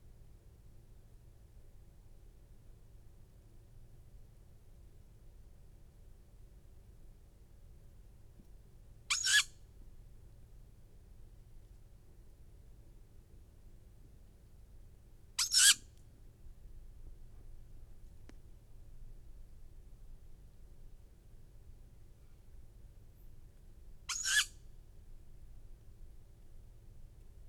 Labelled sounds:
Tawny Owl (Strix aluco)
- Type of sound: call